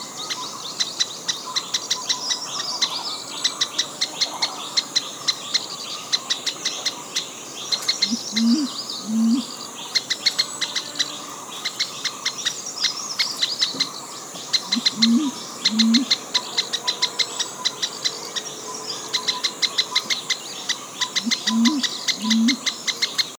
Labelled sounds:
Hill Prinia (Prinia superciliaris)
- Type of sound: call